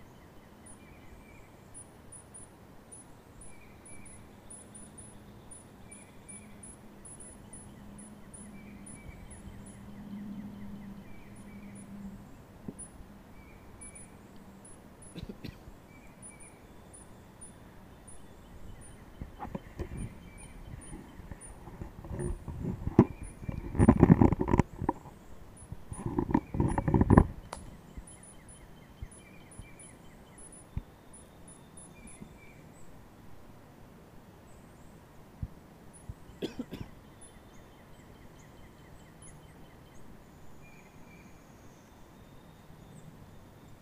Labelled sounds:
Tufted Titmouse (Baeolophus bicolor)